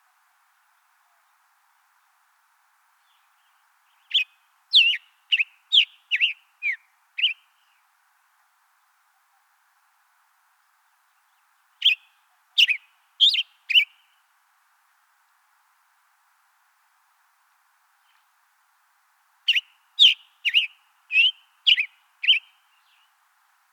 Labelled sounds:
Hepatic Tanager (Piranga hepatica)
- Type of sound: song